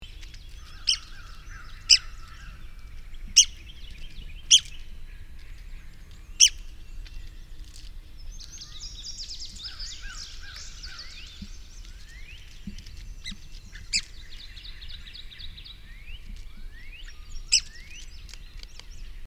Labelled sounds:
Red-cockaded Woodpecker (Leuconotopicus borealis)
- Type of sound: call
- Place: Buffalo Creek, Ouachita NF, Scott Co., Arkansas, United States
- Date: 2009-04-28 08:30